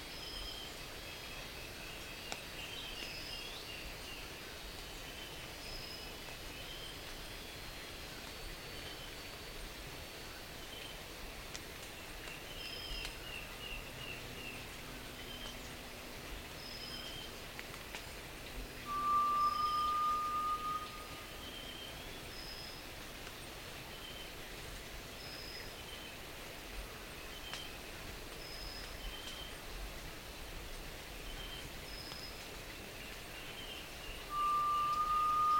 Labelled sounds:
Cinereous Tinamou (Crypturellus cinereus)
- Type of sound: song
- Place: PNN Chiribiquete, Solano, Caquetá, Colombia
- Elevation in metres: 350
- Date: 2000-01-04